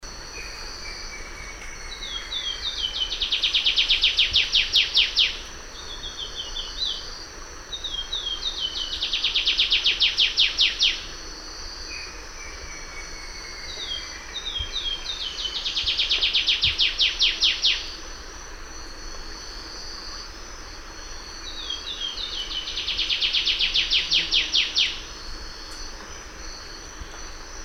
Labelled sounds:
Buff-rumped Warbler (Myiothlypis fulvicauda)
- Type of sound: song
- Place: Villa Carmen Research Station, Peru
- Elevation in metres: 500
- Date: 2018-05-26 07:31